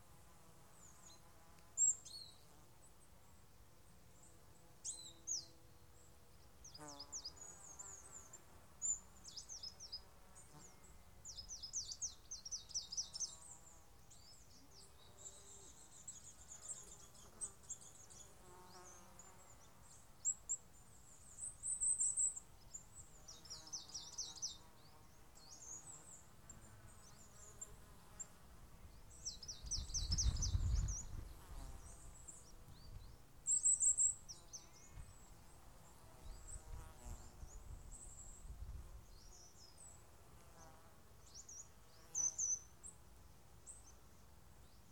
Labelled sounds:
Coal Tit (Periparus ater)
- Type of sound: call
- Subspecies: hibernicus
- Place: Ireland, Cork, County Cork
- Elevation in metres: 440
- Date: 2020-07-16 09:30
- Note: in conifer forest